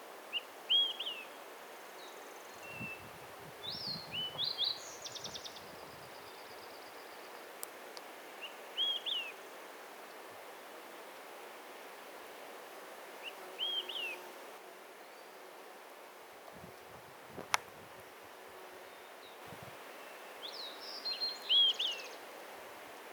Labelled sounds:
Olive-sided Flycatcher (Contopus cooperi)
- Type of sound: song
- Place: Black Tusk, Squamish, Canada
- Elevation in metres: 1500
- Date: 2019-07-12 13:30
- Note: Singing on the top of a fir tree